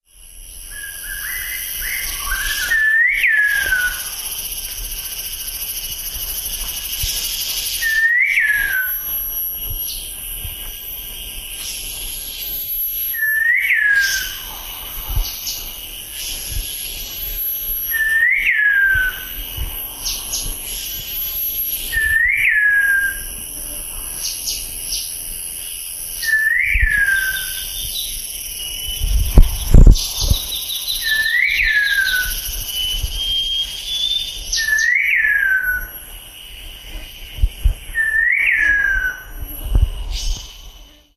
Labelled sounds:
Large Wren-Babbler (Napothera macrodactyla)
- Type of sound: song
- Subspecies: macrodactyla
- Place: Taman Negara, Pahang, Malaysia
- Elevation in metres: 100
- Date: 2010-08-09 08:00